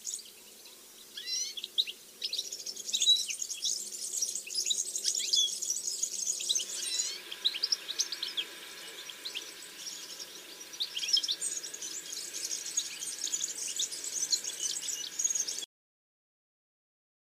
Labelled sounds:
European Goldfinch (Carduelis carduelis)